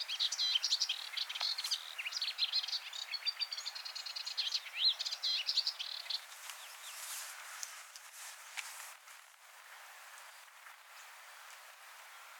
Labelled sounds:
Melodious Warbler (Hippolais polyglotta)
- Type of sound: song